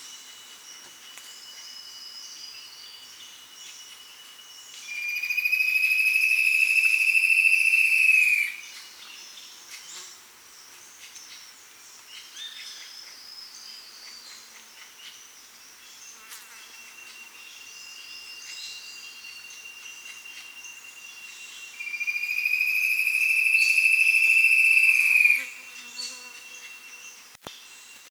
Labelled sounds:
Spot-backed Antshrike (Hypoedaleus guttatus)
- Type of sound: song